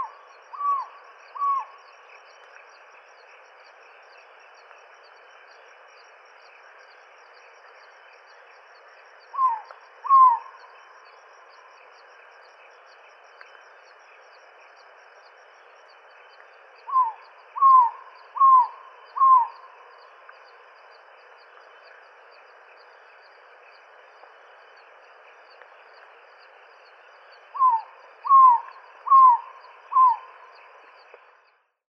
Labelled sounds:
African Barred Owlet (Glaucidium capense)
- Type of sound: song